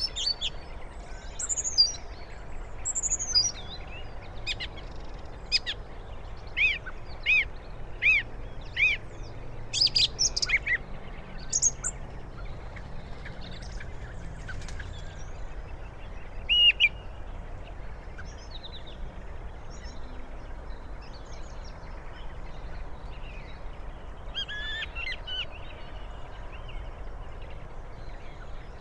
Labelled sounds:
Song Thrush (Turdus philomelos)
- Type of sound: song